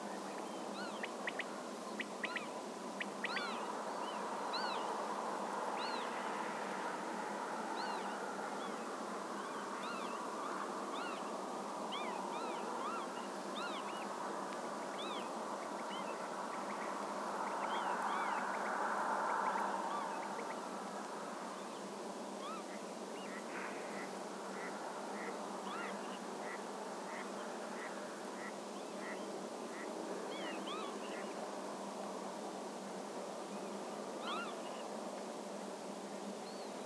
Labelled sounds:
Common Quail (Coturnix coturnix)
- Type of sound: song
- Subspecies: coturnix
- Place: Bone Hill, Pilling, Fylde, Lancashire, England, United Kingdom
- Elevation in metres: 0
- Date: 2017-06-18 23:00